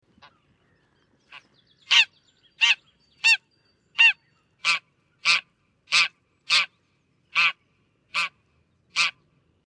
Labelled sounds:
Greylag Goose (Anser anser)
- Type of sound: alarm call
- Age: adult
- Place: Maln, Hudiksvall, Hudiksvall County, Gävleborgs län, Sweden
- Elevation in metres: 0
- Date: 2021-05-29 09:57